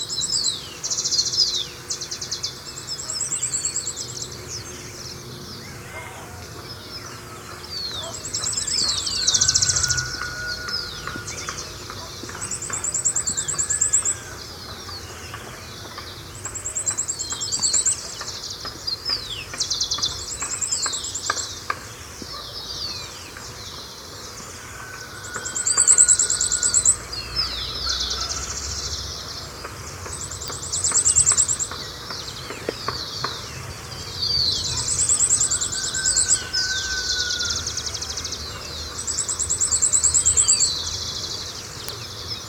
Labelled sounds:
Fawn-breasted Tanager (Pipraeidea melanonota)
- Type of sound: song